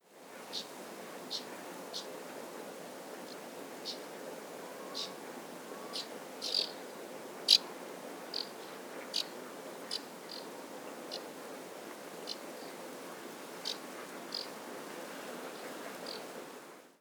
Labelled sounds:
Rock Martin (Ptyonoprogne fuligula)
- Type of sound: flight call
- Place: 10000 Flamingo Lodge, Ethiopia
- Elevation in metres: 1600
- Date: 2018-10-26 16:00
- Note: On a breeding site. High-pass filtered (500Hz, 6dB)